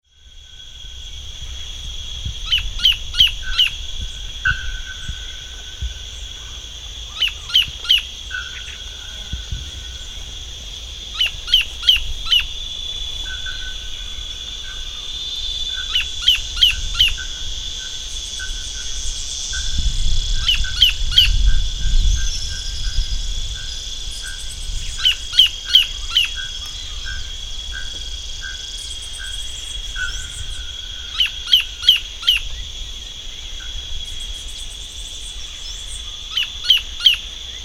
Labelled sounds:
Orange-breasted Thornbird (Phacellodomus ferrugineigula)
- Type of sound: song
- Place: Intervales State Park. Sede de Pesquisa, Brazil
- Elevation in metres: 900
- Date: 2012-11-22 11:30
- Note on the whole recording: Single bird singing, over and over again